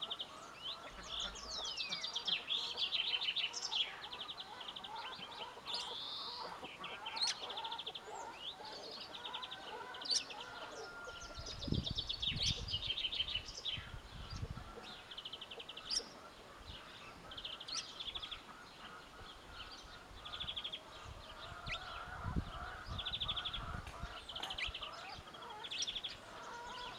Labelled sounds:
Common Chaffinch (Fringilla coelebs)